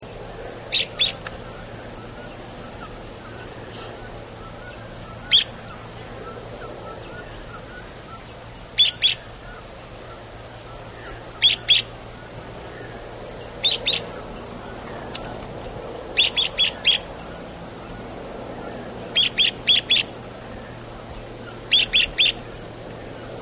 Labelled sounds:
Rufous-sided Pygmy Tyrant (Euscarthmus rufomarginatus)
- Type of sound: alarm call
- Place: Pampa de San Lorenzo, Riberalta, Beni, Bolivia
- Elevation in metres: 140
- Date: 1995-06-11 7:30
- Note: Some road noise